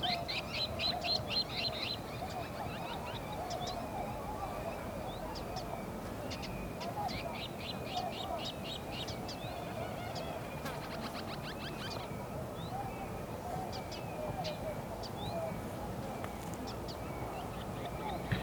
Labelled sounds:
Scissor-tailed Kite (Chelictinia riocourii)